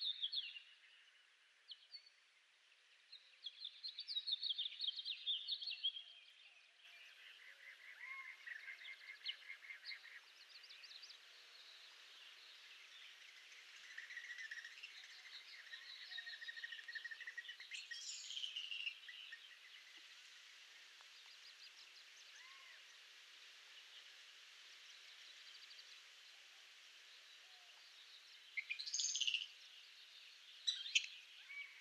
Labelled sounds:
Thick-billed Kingbird (Tyrannus crassirostris)
- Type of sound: call